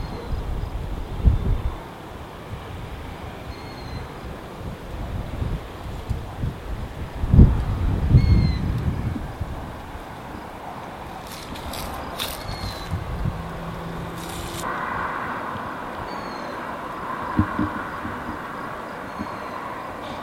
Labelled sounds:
Long-eared Owl (Asio otus)
- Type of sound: begging call